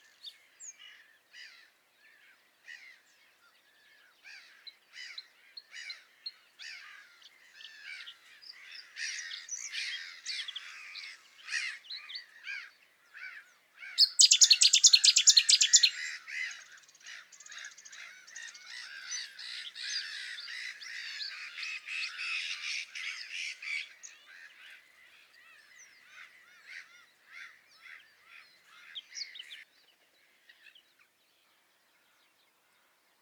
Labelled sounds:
Cetti's Warbler (Cettia cetti)
- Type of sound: song